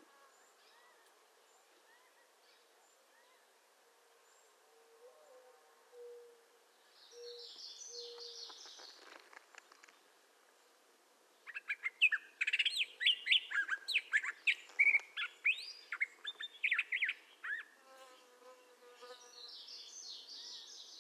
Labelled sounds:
Curve-billed Thrasher (Toxostoma curvirostre)